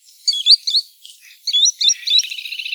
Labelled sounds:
Green Sandpiper (Tringa ochropus)
- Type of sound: flight call
- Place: Vauvert, Gard, Occitanie, France
- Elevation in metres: 0
- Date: 2017-03-05 07:00